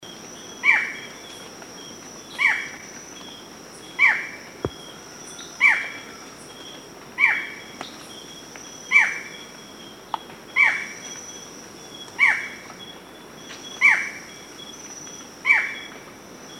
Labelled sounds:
Barred Forest Falcon (Micrastur ruficollis)
- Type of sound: song
- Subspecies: interstes
- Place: Pichincha: Río Guaycuyacu, Ecuador
- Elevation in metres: 550
- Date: 2004-07-03 05:55